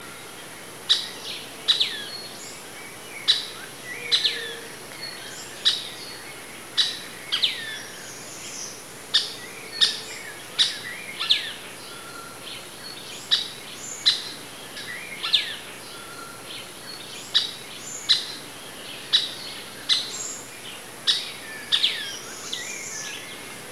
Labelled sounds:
Streaked Flycatcher (Myiodynastes maculatus)
- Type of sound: call, song
- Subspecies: insolens
- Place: Rancho Cielito, Tamaulipas, Mexico
- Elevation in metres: 100
- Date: 2000-06-03 17:00
- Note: ID certainty 100%. (Archiv. tape 102 side B track 42 seq. A)